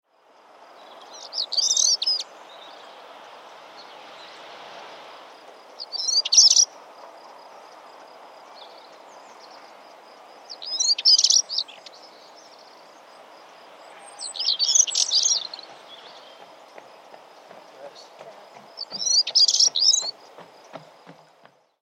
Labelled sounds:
European Stonechat (Saxicola rubicola)
- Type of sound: song
- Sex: male
- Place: A Aguieira, Porto do Son, Galicia, Spain
- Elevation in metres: 0
- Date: 2022-03-28 19:00